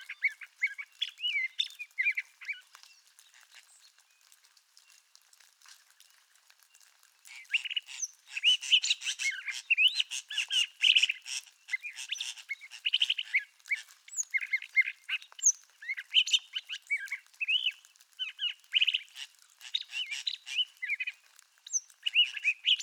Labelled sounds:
Curve-billed Thrasher (Toxostoma curvirostre)
- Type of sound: song